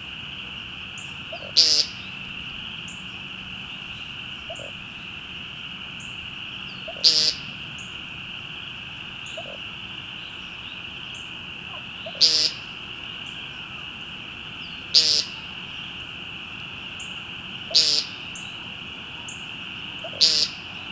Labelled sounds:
American Woodcock (Scolopax minor)